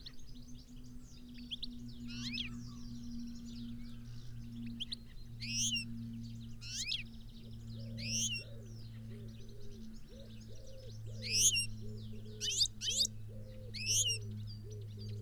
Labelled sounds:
European Goldfinch (Carduelis carduelis)
- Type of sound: call, song
- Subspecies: britannica
- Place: Ryedale District (near West Heslerton), North Yorkshire, England, United Kingdom
- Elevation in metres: 170
- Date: 2016-04-04 06:09
- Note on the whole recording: Goldfinch song and calls ... not filtered ... parabolic ... background noise